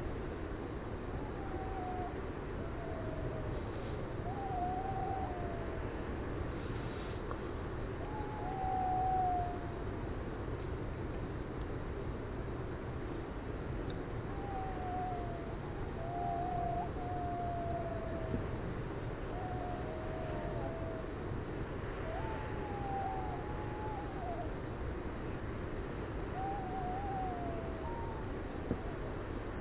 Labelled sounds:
Zino's Petrel (Pterodroma madeira)